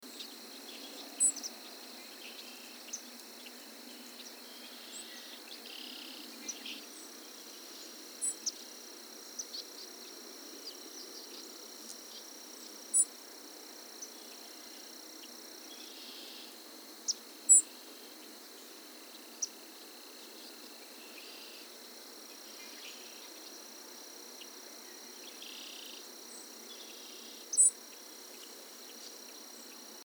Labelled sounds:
Nelson's Sparrow (Ammospiza nelsoni)
- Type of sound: flight call
- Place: Oswego Public Library Marsh, Kendall County, Illinois, United States
- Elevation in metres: 200
- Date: 2017-10-13 08:20
- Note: Natural vocalizations from a perched bird. Approximately 20 seconds spliced from between the first and second calls. The first two calls are quiet, but the remainder are louder